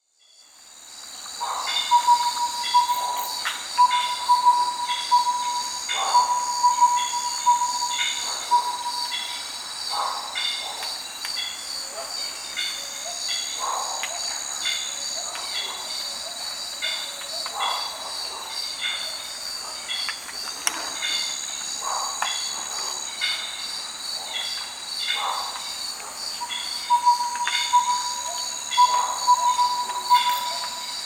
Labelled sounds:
Collared Owlet (Taenioptynx brodiei)
- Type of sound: song
- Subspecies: brodiei
- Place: near Haew Suwat Waterfall, Khao Yai National Park, Thailand
- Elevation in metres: 650
- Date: 2016-04-26 03:30
- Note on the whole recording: Various frog species calling in background